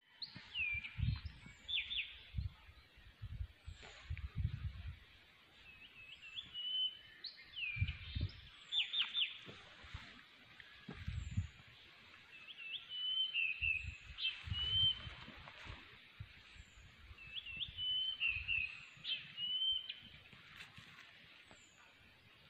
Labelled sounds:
Mountain Yellow Warbler (Iduna similis)
- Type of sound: song
- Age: adult
- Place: Machame route, mt Kilimanjaro National park, Tanzania
- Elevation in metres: 1800
- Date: 2022-10-10 11:31
- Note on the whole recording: sitting on tall bushes